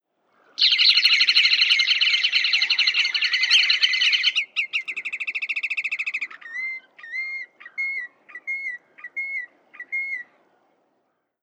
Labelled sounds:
Marsh Sandpiper (Tringa stagnatilis)
- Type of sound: call, song
- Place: Lillskärsudden, Västerbottens län, Sweden
- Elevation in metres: 0
- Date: 2022-05-09 08:30